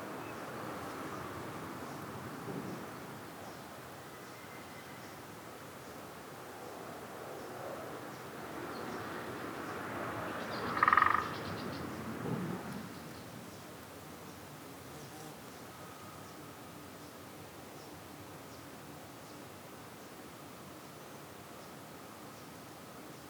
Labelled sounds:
Great Spotted Woodpecker (Dendrocopos major)
- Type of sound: drumming